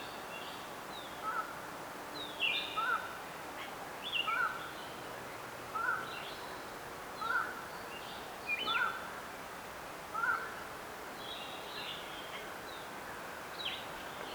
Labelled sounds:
Highland Tinamou (Nothocercus bonapartei)
- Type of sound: song